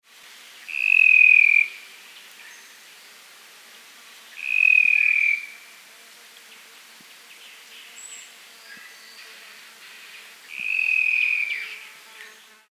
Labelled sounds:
Brubru (Nilaus afer)
- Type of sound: song
- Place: Kasanka National Park, Zambia
- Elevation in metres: 1200
- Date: 2020-03-09